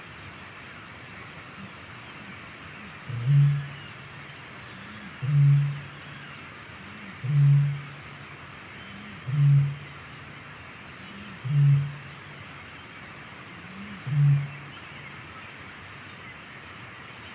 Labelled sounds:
Eurasian Bittern (Botaurus stellaris)
- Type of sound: song
- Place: Gmina Lubasz (near Krucz), Czarnków-Trzcianka County, Greater Poland Voivodeship, Poland
- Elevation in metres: 60
- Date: 2022-04-03 18:55